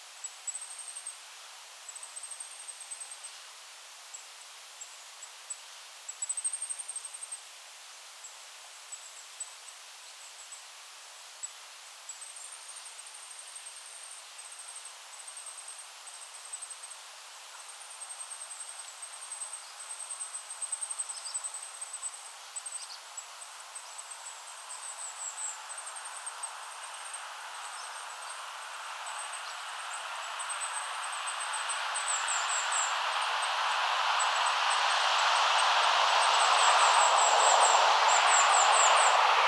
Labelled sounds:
Goldcrest (Regulus regulus)